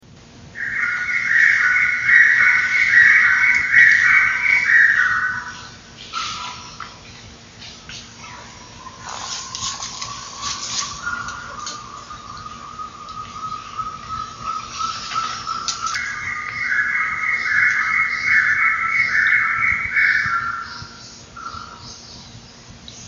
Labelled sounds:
White-cheeked Partridge (Arborophila atrogularis)
- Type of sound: song
- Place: Namdapha, India
- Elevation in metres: 3200
- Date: 2003-01-15 09:00